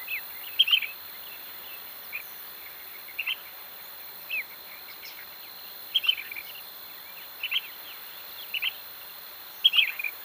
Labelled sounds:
Ash-throated Flycatcher (Myiarchus cinerascens)